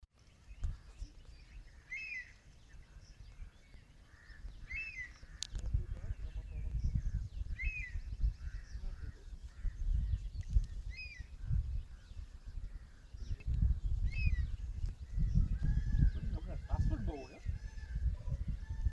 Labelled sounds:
Crested Honey Buzzard (Pernis ptilorhynchus)
- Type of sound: call
- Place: gir national park gujarat, India
- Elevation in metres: 240
- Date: 2015-08-09 08:00